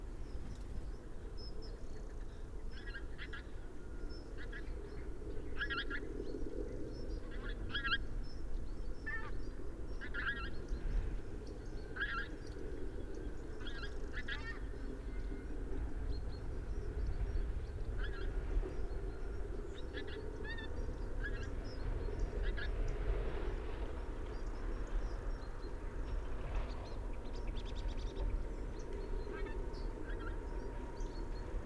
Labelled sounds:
Pink-footed Goose (Anser brachyrhynchus)
- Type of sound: call, flight call
- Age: adult
- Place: Ryedale District, (near West Lutton), North Yorkshire, England, United Kingdom
- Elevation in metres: 90
- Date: 2019-11-25 09:00
- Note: Pink-footed geese call ... parabolic ... not filtered ... background noise